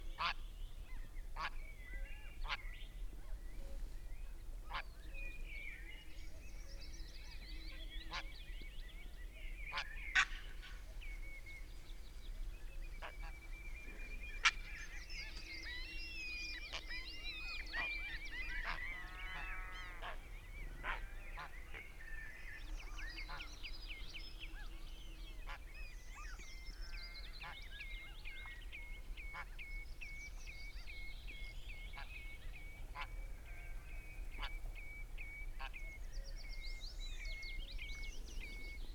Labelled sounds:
Greylag Goose (Anser anser)
- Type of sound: call
- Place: Dervaig, Argyll and Bute, Scotland, United Kingdom
- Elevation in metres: 0
- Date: 2011-05-02 06:58
- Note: Greylag calls ... not filtered ... parabolic